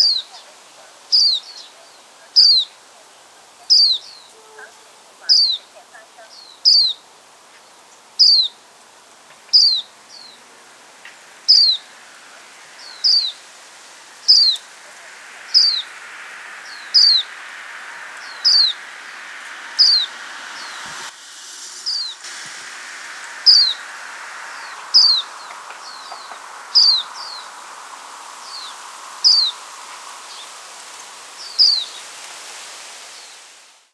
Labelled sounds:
Chestnut-flanked White-eye (Zosterops erythropleurus)
- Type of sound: call